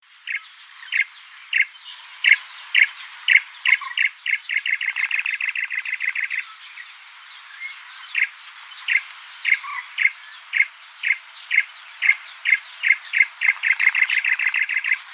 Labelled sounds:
Little Rush Warbler (Bradypterus baboecala)
- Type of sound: call
- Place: Ngciyo Pans, Eastern Cape, South Africa
- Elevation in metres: 10
- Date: 2016-10-17 08:14